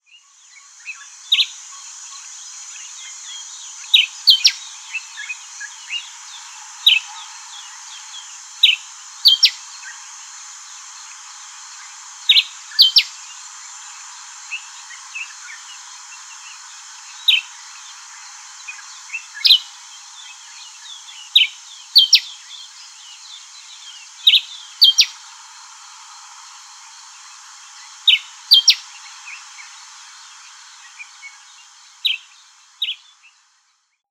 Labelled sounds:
Grey Sunbird (Cyanomitra veroxii)
- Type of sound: song
- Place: uMhlathuze Local Municipality (near Richards Bay), (South) Uthungulu DC, KwaZulu-Natal, South Africa
- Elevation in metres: 30
- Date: 2021-02-06 05:00